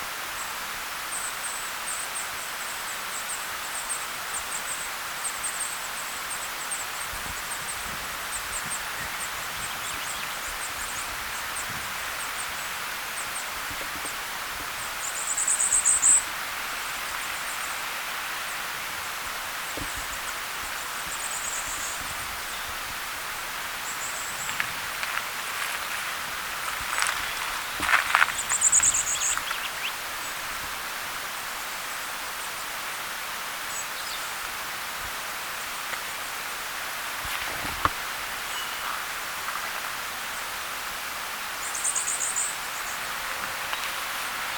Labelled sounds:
Goldcrest (Regulus regulus)
- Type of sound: call
- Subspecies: ellenthalerae
- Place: Isla de la Palma, Los Tilos, Spain
- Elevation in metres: 500
- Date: 2001-06-25